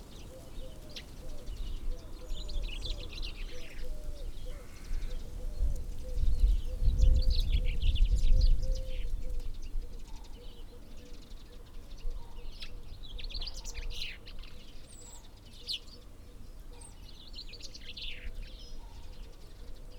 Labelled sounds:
Common Chaffinch (Fringilla coelebs)